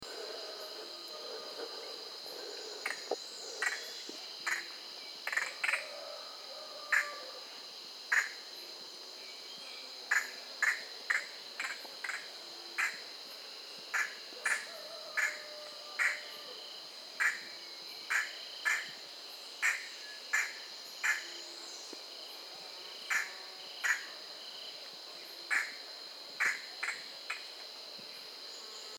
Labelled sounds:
Scarlet-banded Barbet (Capito wallacei)
- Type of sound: call
- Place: Plataforma, San Martin, Peru
- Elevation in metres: 950
- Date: 2013-09-22 06:58
- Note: BRILLIANT! No playback, single bird: loose rattle. Update: LOCATION ADJUSTED. High-pass <300Hz, volume up